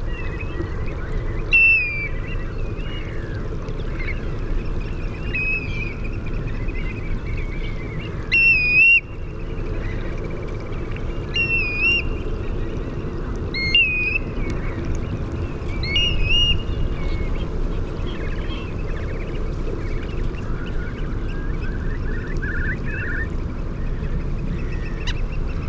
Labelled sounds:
Grey Plover (Pluvialis squatarola)